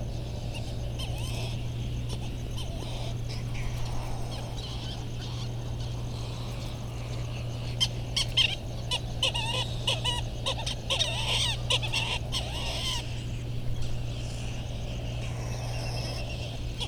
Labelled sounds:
Bonin Petrel (Pterodroma hypoleuca)